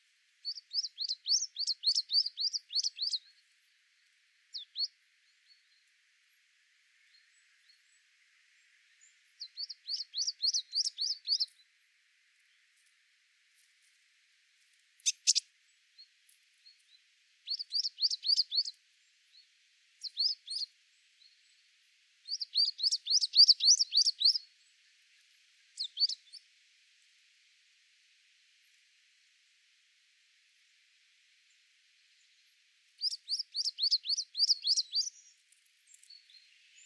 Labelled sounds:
Coal Tit (Periparus ater)
- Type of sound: call, song
- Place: Ekolsund, Enköpings kommun, Sweden
- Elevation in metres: 10
- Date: 2021-09-07 14:00
- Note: Recorded with mono Telinga parabola. Highpass filter was used and noice canceling. Bird sitting in high spruce